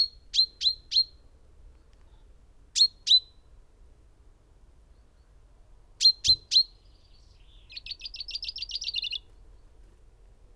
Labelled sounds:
Common Chaffinch (Fringilla coelebs)
- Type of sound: call, flight call, song
- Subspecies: coelebs
- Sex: male
- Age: adult
- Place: Ryedale District (near Helperthorpe), North Yorkshire, England, United Kingdom
- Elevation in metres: 90
- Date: 2021-02-15 07:36
- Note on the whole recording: Chaffnch call ... song ... dpa 4060s in parabolic to MixPre3 ... not edited ... background noise